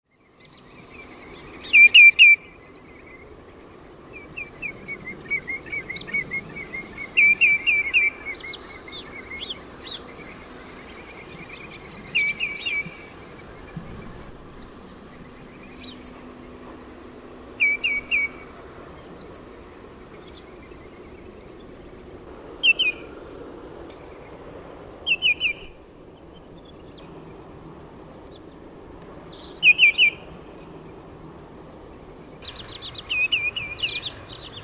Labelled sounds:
Common Greenshank (Tringa nebularia)
- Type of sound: flight call, song
- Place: Montichiari, Provincia di Brescia, Lombardia, Italy
- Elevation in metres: 100
- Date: 2017-04-25 16:22